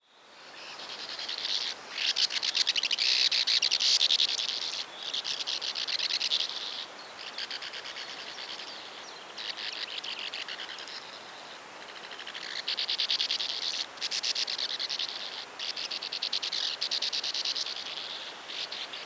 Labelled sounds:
Sand Martin (Riparia riparia)
- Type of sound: flight call, song
- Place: Selgise, Peipsiääre Parish, Tartu maakond, Estonia
- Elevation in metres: 100
- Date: 2021-06-06 08:30
- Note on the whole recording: Pair in flight over the forest. HPF